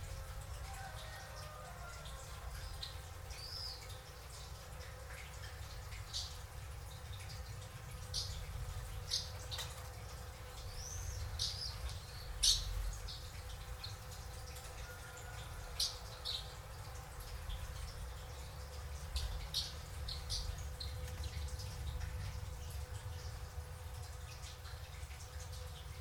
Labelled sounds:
Eurasian Crag Martin (Ptyonoprogne rupestris)